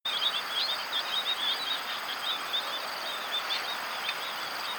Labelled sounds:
White-headed Munia (Lonchura maja)
- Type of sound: song
- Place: Malaysian Rubber Research Institute, Selangor, Malaysia
- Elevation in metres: 30
- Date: 2017-01-16 17:32
- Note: Flock of ~15 White-headed and 5 Chestnut Munia. From what I can tell by comparing with other XC recordings, the Chestnut Munias are not vocalising in this clip